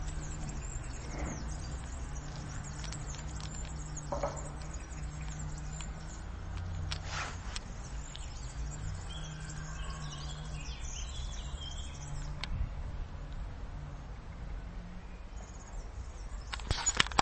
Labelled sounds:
European Serin (Serinus serinus)
- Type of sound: song
- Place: Gmina Kęty (near Kęty), Powiat oświęcimski, Małopolskie, Poland
- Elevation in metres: 280
- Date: 2021-04-30 17:40